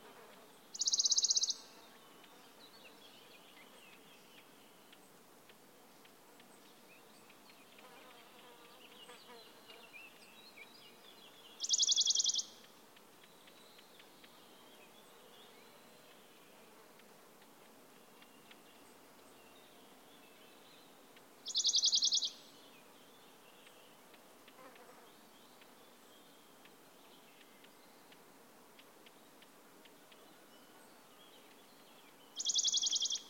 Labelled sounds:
Western Bonelli's Warbler (Phylloscopus bonelli)
- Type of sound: song
- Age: adult
- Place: Combe Mayaud, Le Beaucet, France
- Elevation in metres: 500
- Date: 2023-04-18 08:30